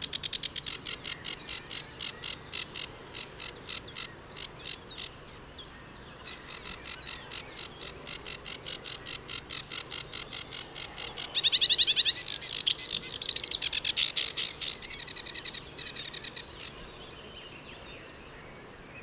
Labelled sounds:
Sedge Warbler (Acrocephalus schoenobaenus)
- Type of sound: song